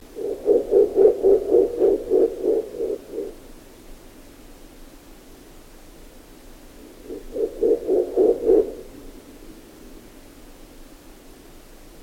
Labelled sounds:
Ural Owl (Strix uralensis)
- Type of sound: song
- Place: Muurame, Central Finland, Finland
- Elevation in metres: 160
- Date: 2010-04-09 07:00